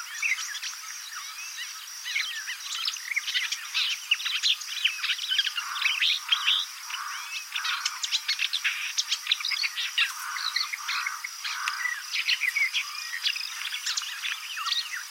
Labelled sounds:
Marsh Warbler (Acrocephalus palustris)
- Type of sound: song